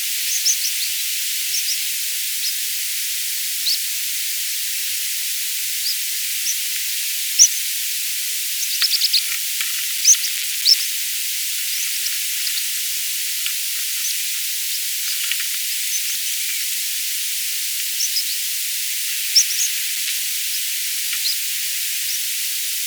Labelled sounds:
Water Pipit (Anthus spinoletta)
- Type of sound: flight call
- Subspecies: spinoletta
- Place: Sauvigny, Meuse, Grand Est, France
- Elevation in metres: 280
- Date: 2017-01-14 10:00